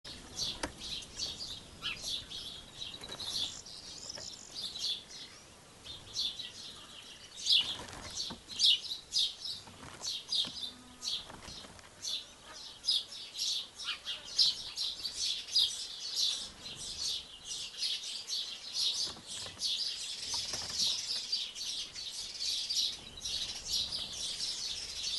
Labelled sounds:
House Sparrow (Passer domesticus)
- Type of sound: alarm call, begging call, call, flight call
- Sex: female, male
- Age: juvenile
- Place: cerca del pantano de la minilla, sevilla, andalucía, Spain
- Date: 2016-06-02
- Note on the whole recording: Parte 23 de 31. Una jornada en una colonia de cría de gorrión común ubicada en el puente que cruza un pequeño arroyo en el campo cerca de una explotación de ganado vacuno. Junto a los gorriones se oyen en segundo plano las especies forestales que comparten este hábitat y también el macho residente de ruiseñor común que vive en la orilla del este arroyo. De vez en cuándo algún depredador hace que todas las aves de la zona prorrumpan en llamadas de alarma. Algún mugido esporádico denota la cercanía de las vacas de esta explotación